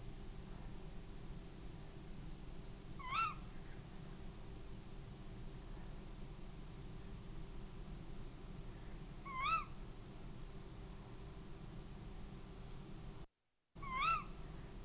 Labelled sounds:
Tawny Owl (Strix aluco)